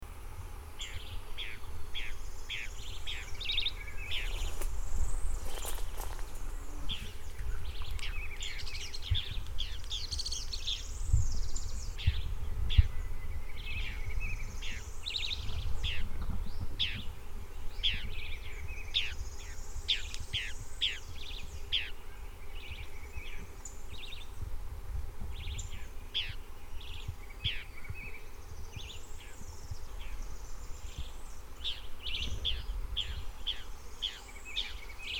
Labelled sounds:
Three-striped Flycatcher (Conopias trivirgatus)
- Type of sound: song
- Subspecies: trivirgatus
- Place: Forestal Belga (Cruce Caballero), San Pedro, Misiones, Argentina
- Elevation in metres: 420
- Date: 2019-10-16 10:00